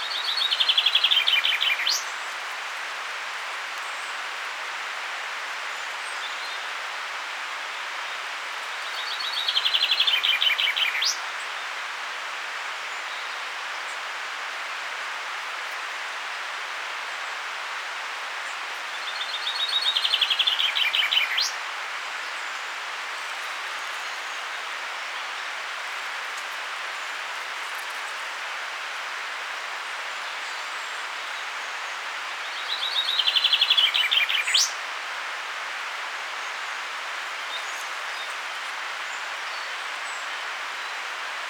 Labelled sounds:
Common Chaffinch (Fringilla coelebs)
- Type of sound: song